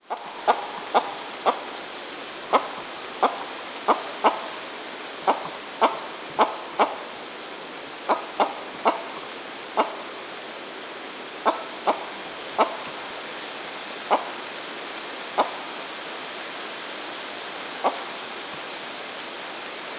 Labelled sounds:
Western Capercaillie (Tetrao urogallus)
- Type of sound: alarm call
- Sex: female
- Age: juvenile
- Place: Pirttilampi, Vaala, Kainuu, Finland
- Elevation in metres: 150
- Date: 2022-07-07 7:50
- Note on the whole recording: A female alarming, also sounds of chicks rising to flight